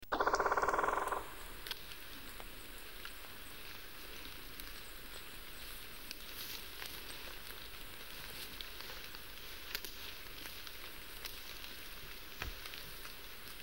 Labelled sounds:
White-backed Woodpecker (Dendrocopos leucotos)
- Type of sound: drumming
- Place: Båtfors, Uppland, Sweden
- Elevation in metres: 0
- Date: 1992-03-21 07:00
- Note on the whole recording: Light rain